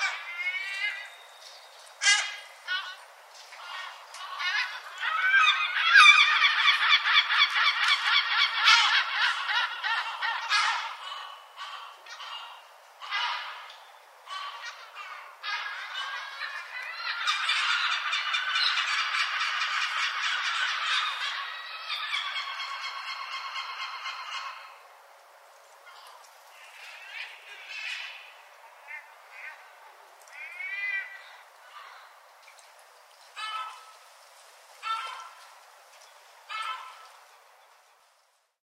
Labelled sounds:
Lesser Black-backed Gull (Larus fuscus)